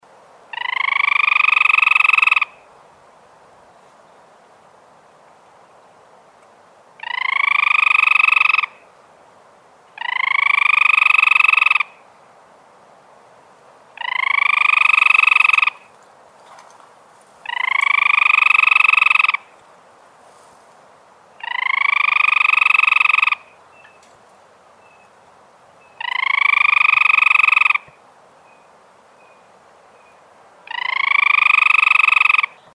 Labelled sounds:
Pale-bellied Tapaculo (Scytalopus griseicollis)
- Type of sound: song
- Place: Bioandina Reserve, Colombia
- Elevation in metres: 2900
- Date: 2014-03-17